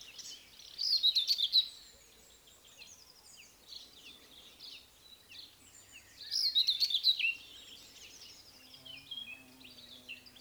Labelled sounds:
Common Whitethroat (Curruca communis)
- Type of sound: song